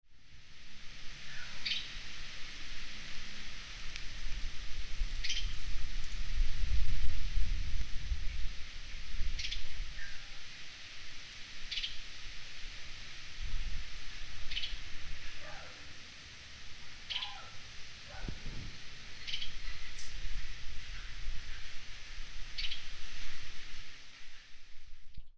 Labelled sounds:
Western Tanager (Piranga ludoviciana)
- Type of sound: call
- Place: Mejicanos, San Salvador, San Salvador, El Salvador
- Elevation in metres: 750
- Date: 2016-11-24 10:30